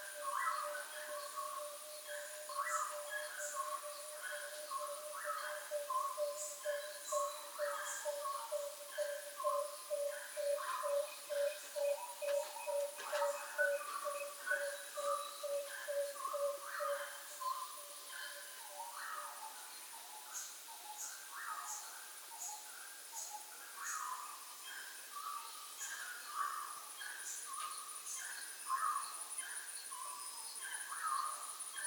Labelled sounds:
Tawny-bellied Screech Owl (Megascops watsonii)
- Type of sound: song